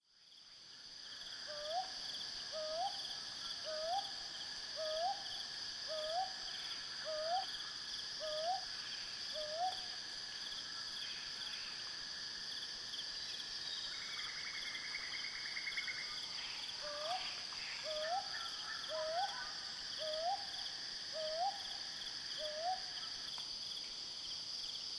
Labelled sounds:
Hume's Hawk-Owl (Ninox obscura)
- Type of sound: call
- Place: Chidiya Tapu (KM2), South Andaman, Andaman and Nicobar Islands, India
- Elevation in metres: 80
- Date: 2016-10-24 05:00
- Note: Bird calling from just before dawn from road through forest at Chidaya Tappu